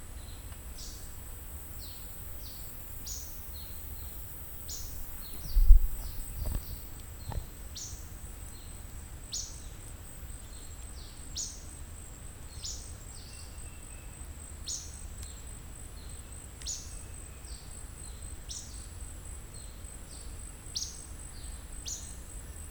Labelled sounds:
Acadian Flycatcher (Empidonax virescens)
- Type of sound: call